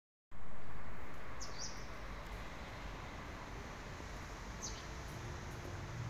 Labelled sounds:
White Wagtail (Motacilla alba)
- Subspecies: yarrellii
- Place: Trobika 4 (Udaletxea/ayuntamiento) (2001) (near Mungia), Bizkaia, Euskadi, Spain
- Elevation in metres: 30
- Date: 2022-11-11 10:00